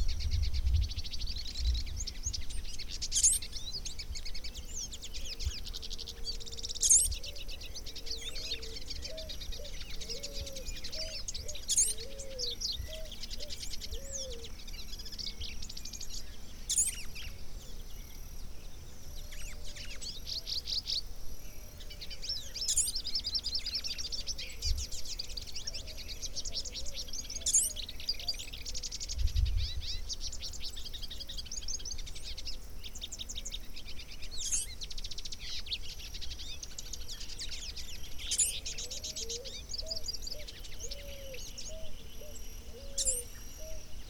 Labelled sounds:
Hooded Siskin (Spinus magellanicus)
- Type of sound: song